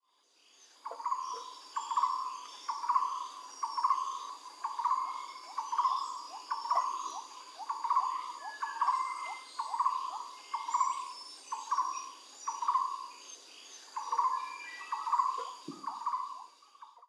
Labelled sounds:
Black-browed Barbet (Psilopogon oorti)
- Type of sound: song
- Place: Fraser's Hill (Bishop Trail), Pahang, Malaysia
- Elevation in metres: 1300
- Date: 2023-09-14 10:00